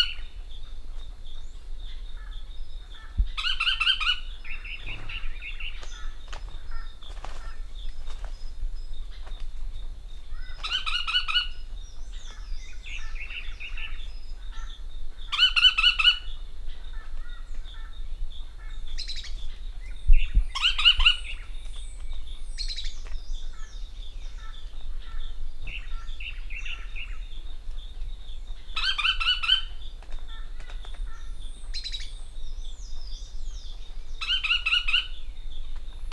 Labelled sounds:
White-eyed Foliage-gleaner (Automolus leucophthalmus)
- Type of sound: song